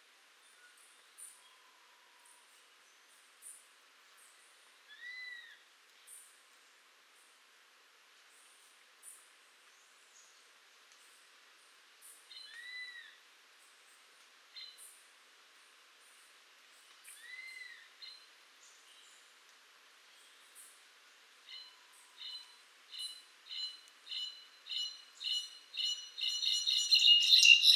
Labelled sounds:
Brown-backed Solitaire (Myadestes occidentalis)
- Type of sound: song